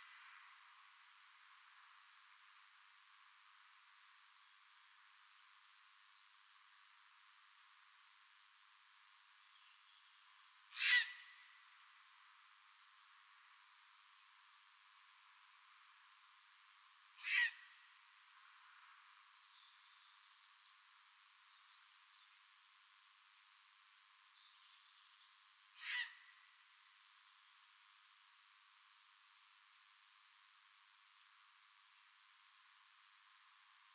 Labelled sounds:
Grey Heron (Ardea cinerea)
- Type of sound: nocturnal flight call